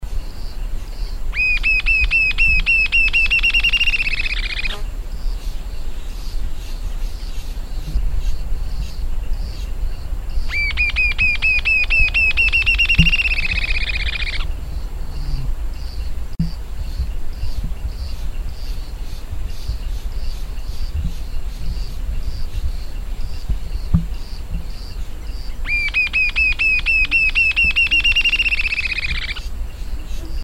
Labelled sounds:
Rufous-tailed Jacamar (Galbula ruficauda)
- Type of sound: song
- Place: Cafelândia, São Paulo, Brazil
- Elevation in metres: 480
- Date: 2010-10-30 15:30